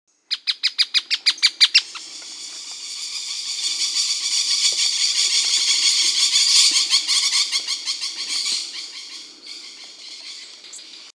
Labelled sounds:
Maroon-bellied Parakeet (Pyrrhura frontalis)
- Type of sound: flight call
- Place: Boa Nova wet forest, Bahia, Brazil
- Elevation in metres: 800
- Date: 2002-07-23 11:08